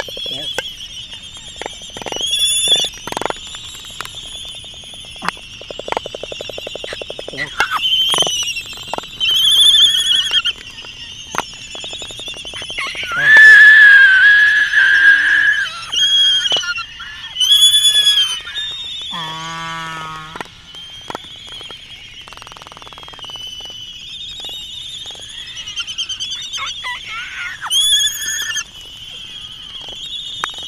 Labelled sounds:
Laysan Albatross (Phoebastria immutabilis)